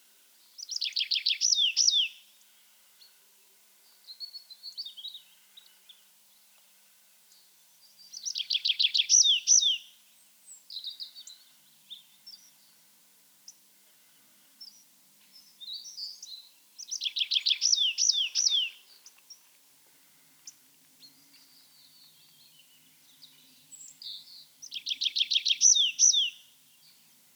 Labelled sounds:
Tree Pipit (Anthus trivialis)
- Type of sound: song